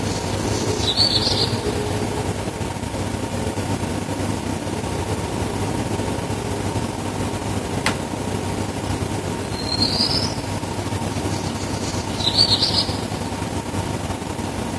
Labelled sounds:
Black Redstart (Phoenicurus ochruros)
- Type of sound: song